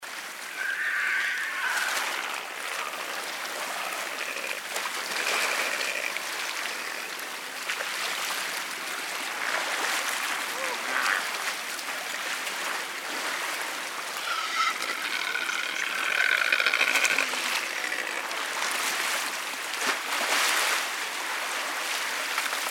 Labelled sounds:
Northern Giant Petrel (Macronectes halli)
- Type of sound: call
- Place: South Bay, approx 7 km S, near Kaikoura, South Island, New Zealand
- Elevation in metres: -30
- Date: 2015-11-20 10:00